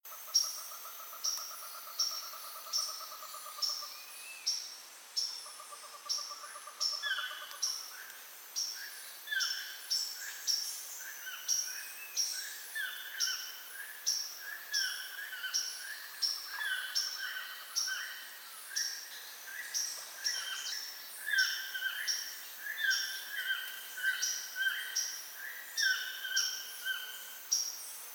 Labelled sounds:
Northern Waterthrush (Parkesia noveboracensis)
- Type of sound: call
- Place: Barro Colorado Island - Wheeler Cove, Panama
- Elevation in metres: 50
- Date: 2017-04-12 09:00
- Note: Not seen well - very shy! Bird would perch in dense vegetation, and make this call while sallying from perch. Habitat: End of Wheeler trail. Over slow-moving water in a moderate-aged, densely vegetated cove. Bird preferred low-hanging leafy branches over water. Recording Notes: iPhone 6 with Edutige EIM-001 microphone. High Pass Filter at 500hZ. No other modifications